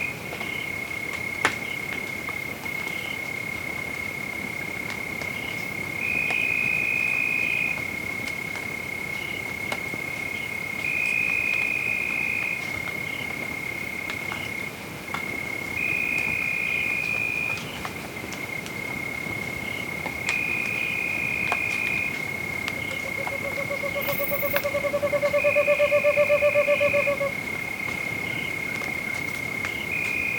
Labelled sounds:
Cinnamon Screech Owl (Megascops petersoni)
- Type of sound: song